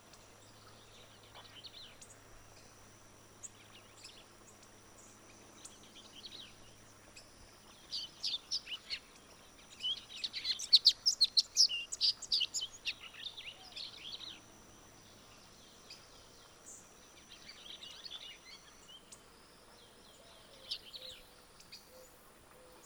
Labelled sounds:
Song Sparrow (Melospiza melodia)
- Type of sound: subsong